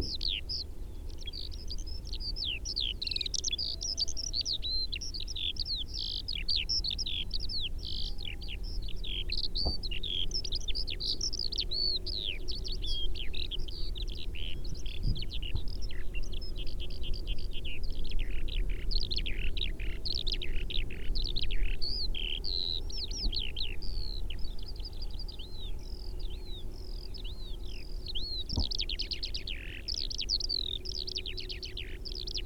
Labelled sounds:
Eurasian Skylark (Alauda arvensis)
- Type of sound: song